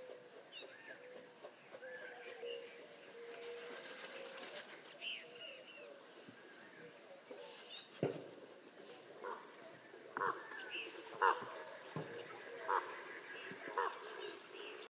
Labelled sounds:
Northern Raven (Corvus corax)
- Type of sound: call